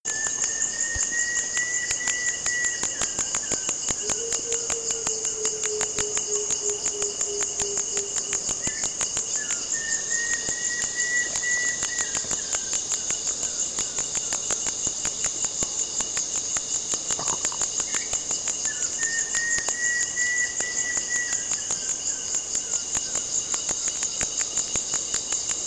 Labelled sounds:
Chocolate-backed Kingfisher (Halcyon badia)
- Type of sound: call
- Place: Abrafo Forest, Ghana
- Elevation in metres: 170
- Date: 2018-03-18 09:30